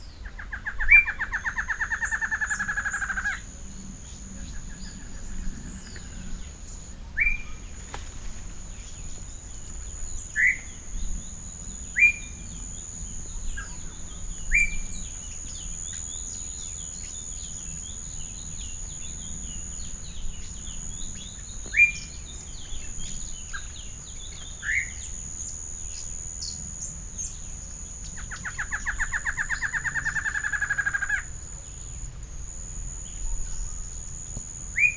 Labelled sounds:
Barred Antshrike (Thamnophilus doliatus)
- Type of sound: song
- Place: San Francisco Nature Reserve, Torti, Panama
- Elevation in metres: 320
- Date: 2017-06-06 08:39